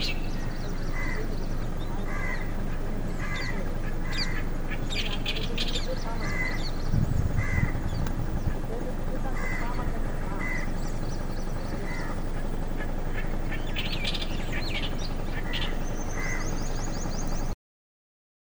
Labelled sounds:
Clamorous Reed Warbler (Acrocephalus stentoreus)
- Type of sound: song